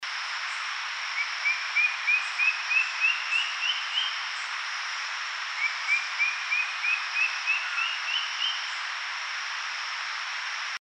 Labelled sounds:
Philippine Drongo-Cuckoo (Surniculus velutinus)
- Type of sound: song
- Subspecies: velutinus
- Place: Ulot River, Paranas, Samar National Park, Eastern Visayas, Philippines
- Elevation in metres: 140
- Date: 2020-02-25 10:44